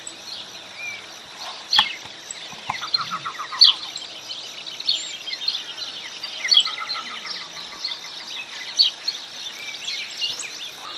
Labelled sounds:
Dark-billed Cuckoo (Coccyzus melacoryphus)
- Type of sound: song
- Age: adult
- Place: Parque Estadual do Esphinillo Barra do Quaraí, Brazil
- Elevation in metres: 70
- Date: 2021-11-04 6:11